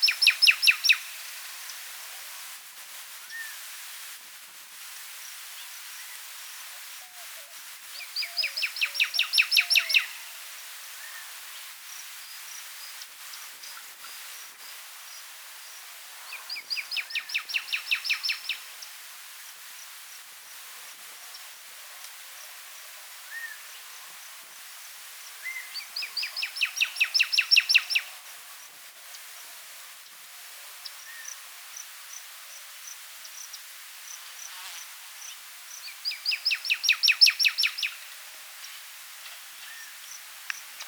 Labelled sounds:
Pyrrhuloxia (Cardinalis sinuatus)
- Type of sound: song